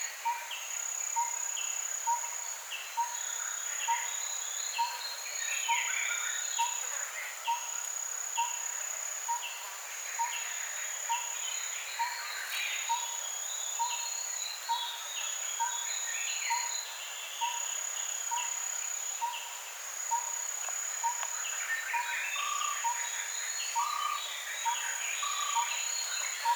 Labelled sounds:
Red-rumped Tinkerbird (Pogoniulus atroflavus)
- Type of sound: call